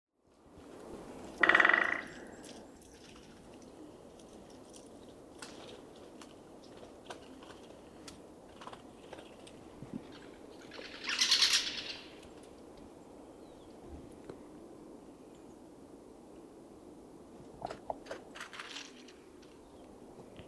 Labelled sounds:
Great Spotted Woodpecker (Dendrocopos major)
- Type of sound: call, drumming
- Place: Stange, Hedmark, Norway
- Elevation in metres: 150
- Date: 2020-01-01 11:30